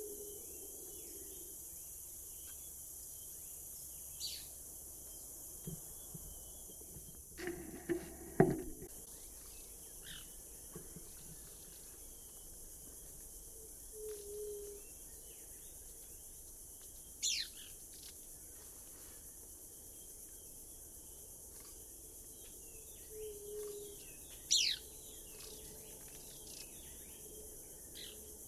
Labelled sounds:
White-collared Manakin (Manacus candei)
- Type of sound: call